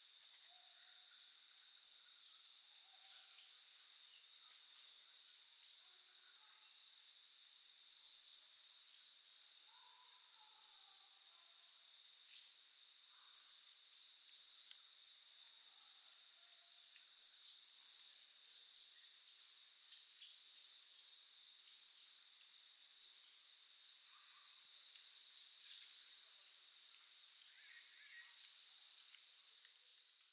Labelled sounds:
Spotted Greenbul (Ixonotus guttatus)
- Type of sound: call